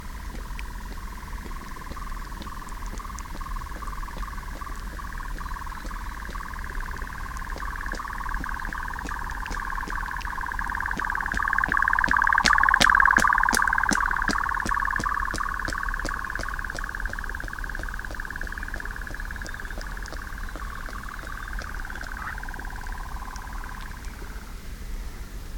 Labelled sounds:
European Nightjar (Caprimulgus europaeus)
- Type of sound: subsong
- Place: Ahlen-Falkenberger Moor, Lower Saxony, Germany
- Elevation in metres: 0
- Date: 2023-06-05 00:00